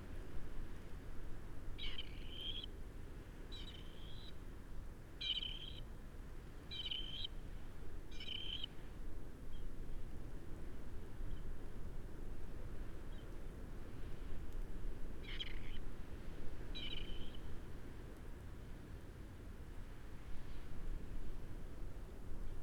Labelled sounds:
Grey Partridge (Perdix perdix)
- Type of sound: call